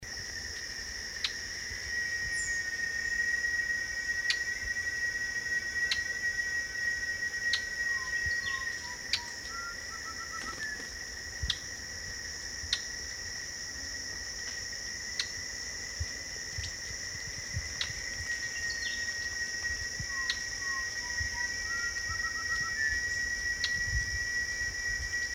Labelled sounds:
Grey-headed Tanager (Eucometis penicillata)
- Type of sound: call
- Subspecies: cristata
- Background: Thryophilus rufalbus (song)
- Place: Magdalena: San Lorenzo ridge, Sierra Nevada de Santa Marta, Colombia
- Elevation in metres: 1370
- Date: 2007-02-24 07:55
- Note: Humid forest with coffee. Krabbe (2008) cut 1. Tape reference: B 51-54